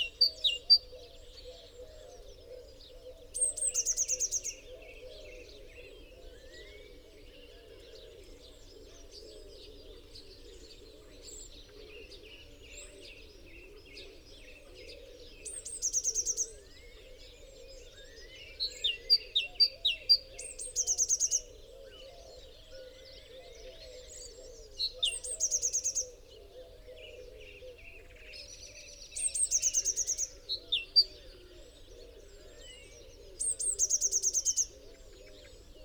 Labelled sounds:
Eurasian Blue Tit (Cyanistes caeruleus)